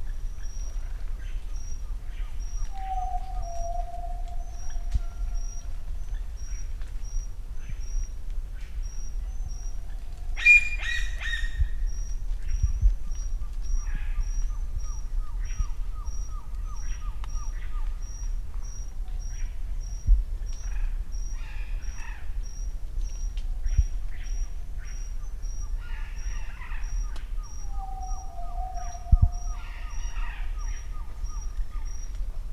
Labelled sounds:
Yellow-legged Tinamou (Crypturellus noctivagus)
- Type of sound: song